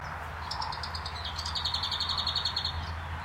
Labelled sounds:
Lesser Whitethroat (Curruca curruca)
- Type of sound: song
- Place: Frankfurt am Main, Darmstadt, Hessen, Germany
- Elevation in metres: 150
- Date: 2015-05-11 12:30
- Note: high pass filter 6dB 1500Hz, noise reduction, nomalized